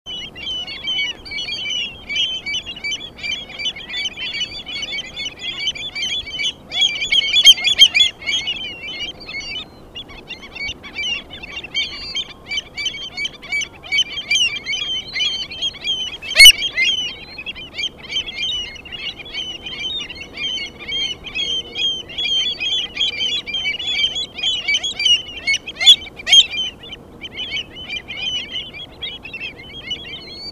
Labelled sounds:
American Avocet (Recurvirostra americana)
- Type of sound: alarm call
- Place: Glendale Recharge Ponds, Maricopa County, Arizona, United States
- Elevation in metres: 320
- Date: 2014-05-19 11:17